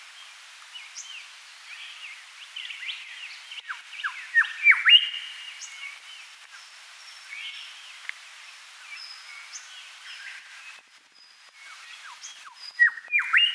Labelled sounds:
Grey Shrikethrush (Colluricincla harmonica)
- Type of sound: song